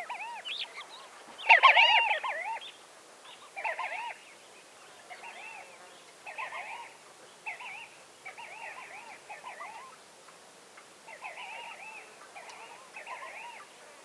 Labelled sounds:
Namaqua Sandgrouse (Pterocles namaqua)